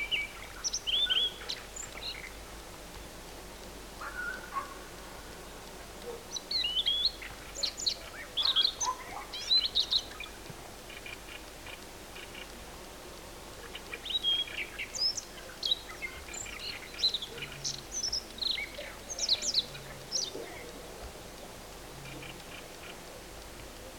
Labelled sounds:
Siberian Rubythroat (Calliope calliope)
- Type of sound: song